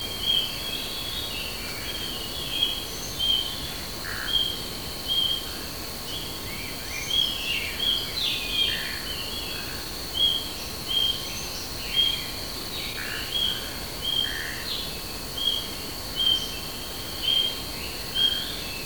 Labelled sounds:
Iringa Akalat (Sheppardia lowei)
- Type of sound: call
- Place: Nyumbanitu, Udzungwa Mts, Iringa Region, Tanzania
- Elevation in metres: 1720
- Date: 1992-03-22 06:42
- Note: Honestly I'm not entirely sure if it is this species - not seen - though there is a good feeling (call it stomach feeling) that it is this species. Could it be a youngster calling? Again I hope David M and Elia M are able to help